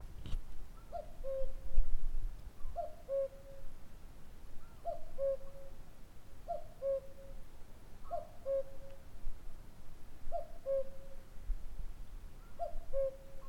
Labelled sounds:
Common Cuckoo (Cuculus canorus)
- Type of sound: song
- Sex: male
- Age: adult
- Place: Kilmory, Isle of Rum, Scotland, United Kingdom
- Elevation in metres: 10
- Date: 2021-05-18 22:05